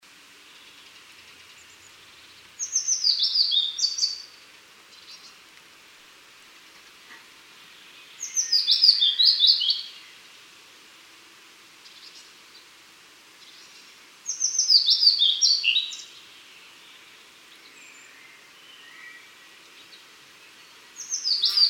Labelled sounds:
European Pied Flycatcher (Ficedula hypoleuca)
- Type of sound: aberrant, song
- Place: Brottby, Vallentuna Municipality, Stockholms län, Sweden
- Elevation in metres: 15
- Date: 2021-06-07 10:30